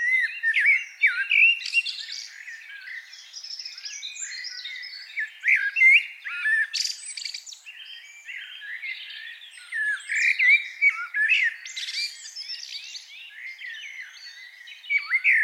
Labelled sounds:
Common Blackbird (Turdus merula)
- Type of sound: song